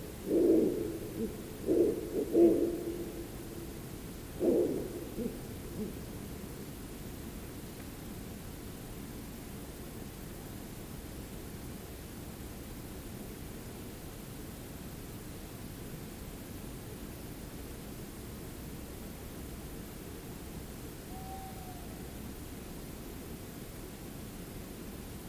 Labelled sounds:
Ural Owl (Strix uralensis)
- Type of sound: song